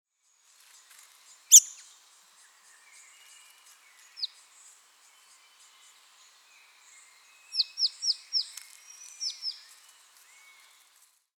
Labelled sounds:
Black-headed Honeyeater (Melithreptus affinis)
- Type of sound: call
- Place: Mountain Valley Private Nature Reserve, Loongana, Tasmania, Australia
- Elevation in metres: 360
- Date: 2020-11-24 09:00